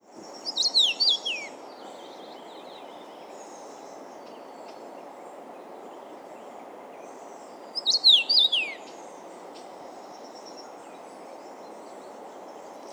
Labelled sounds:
Common Rosefinch (Carpodacus erythrinus)
- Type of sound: song
- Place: Baggböle, Umeå, Västerbottens län, Sweden
- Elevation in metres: 10
- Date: 2017-07-09 07:00